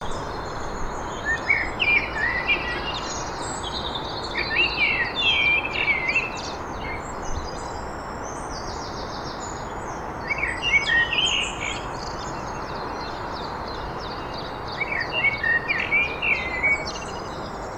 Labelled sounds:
Common Blackbird (Turdus merula)
- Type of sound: song
- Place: Norwich, Norfolk, England, United Kingdom
- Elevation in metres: 10
- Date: 2017-04-06 07:30